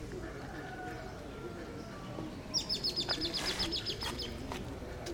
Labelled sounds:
Social Flycatcher (Myiozetetes similis)
- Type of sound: song
- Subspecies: columbianus
- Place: Colosó, Sucre, Colombia
- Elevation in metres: 160
- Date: 2017-02-18 13:30